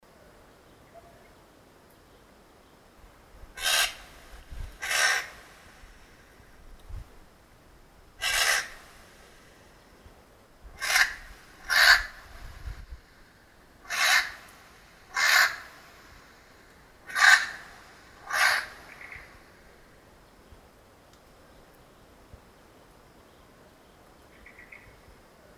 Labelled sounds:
Crow Honeyeater (Gymnomyza aubryana)
- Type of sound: call
- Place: Parc Provincial de La Riviere bleue, New Caledonia, France
- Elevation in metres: 550
- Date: 2015-09-02 14:30